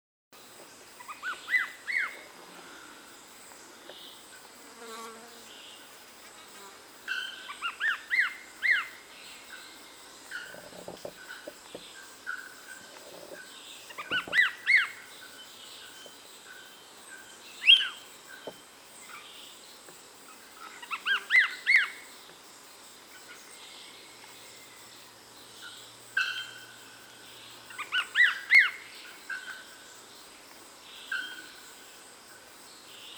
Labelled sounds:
Greyish Mourner (Rhytipterna simplex)
- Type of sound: call, song
- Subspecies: simplex
- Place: Ubatuba, SP. Folha Seca, Brazil
- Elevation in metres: 10
- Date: 2001-09-09 08:59
- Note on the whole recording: humid forest on foothills of the Serra do Mar - same bird as recorded in XC319689